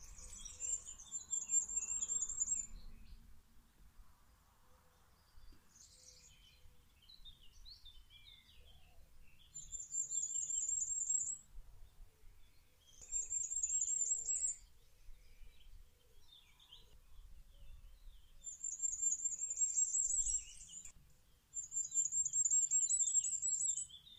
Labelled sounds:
Common Firecrest (Regulus ignicapilla)
- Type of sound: song
- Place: Cuenca del Medio Jarama (near Valdemorillo), Madrid, Comunidad de Madrid, Spain
- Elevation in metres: 700
- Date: 2017-04-23 08:30